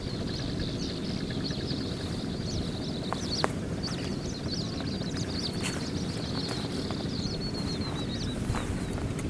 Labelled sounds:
Hume's Short-toed Lark (Calandrella acutirostris)
- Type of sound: call, song
- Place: Panchanandapur IBA, Malda, West Bengal, India
- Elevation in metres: 30
- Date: 2021-01-04 15:59